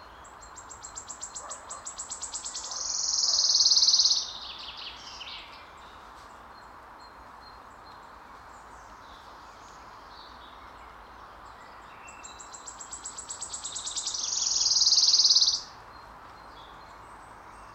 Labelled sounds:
Wood Warbler (Phylloscopus sibilatrix)
- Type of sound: song